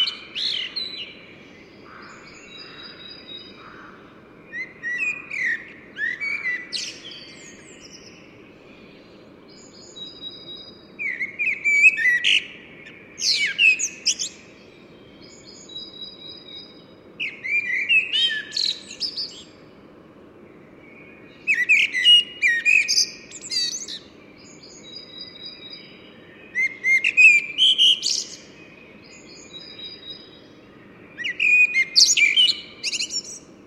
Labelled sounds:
Common Blackbird (Turdus merula)
- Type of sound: song